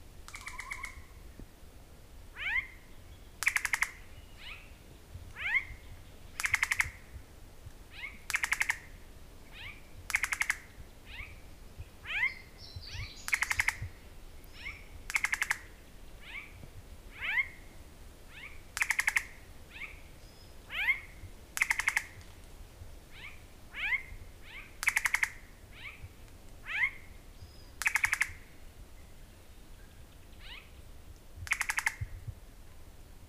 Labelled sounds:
Rufous Vanga (Schetba rufa)
- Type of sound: call, bill snaps
- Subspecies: occidentalis
- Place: Ankarafantsika Nature Reserve, plateau, Madagascar
- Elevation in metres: 150
- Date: 2023-08-15 07:30